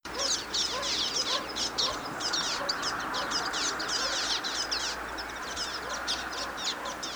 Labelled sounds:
Common Waxbill (Estrilda astrild)
- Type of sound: call
- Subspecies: astrild
- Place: Atouguia, Ourém Municipality, Santarém District, Portugal
- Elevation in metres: 175
- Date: 2014-11-16 17:12